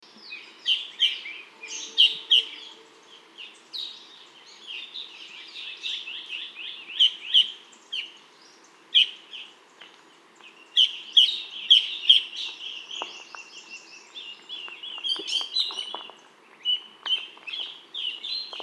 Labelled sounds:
Square-tailed Bulbul (Hypsipetes ganeesa)
- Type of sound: call, song
- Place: Bhagewan Mahaveer WLS, Molem, South Goa, Goa, India
- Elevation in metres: 160
- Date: 2014-12-21 09:00
- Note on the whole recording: Three or may be more bulbuls calling